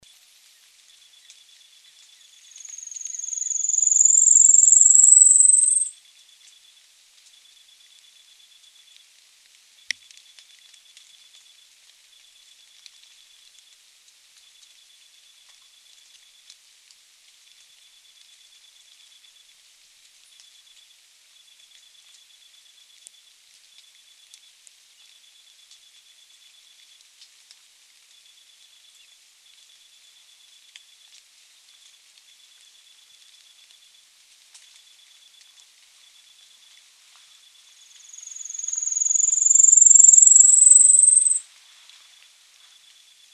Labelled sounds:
Brown-capped Whitestart (Myioborus brunniceps)
- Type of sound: alarm call, flight call, song
- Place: Cotacajes, Ayopaya, Cochabamba Department, Bolivia
- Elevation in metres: 2100
- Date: 2000-02-23 08:20